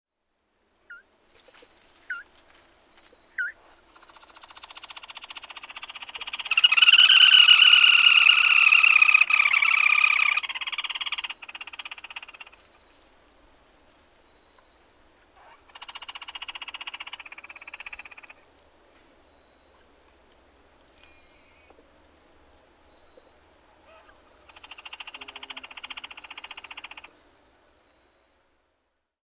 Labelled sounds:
Red-and-white Crake (Laterallus leucopyrrhus)
- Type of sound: canto
- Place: Brejo do Bicudinho, Brazil
- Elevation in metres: 5
- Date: 2019-05-25 15:30